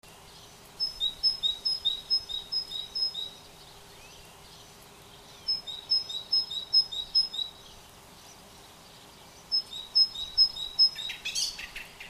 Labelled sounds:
Great Tit (Parus major)
- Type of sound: call, song
- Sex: male
- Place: universidad pablo olavide, sevilla, andalucía, Spain
- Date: 2016-03-04
- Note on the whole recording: Este campus universitario cuenta con decenas de especies de aves a pesar de estar muy cerca de la ciudad. El motivo es que hay varios microhábitat como dos pequeñas lagunas temporales con su vegetación riparia irrigadas por un canal, dos bosquetes de pinos, alguna pradera y los propios edificios que que también favorecen a la vida rodeados como están de entorno natural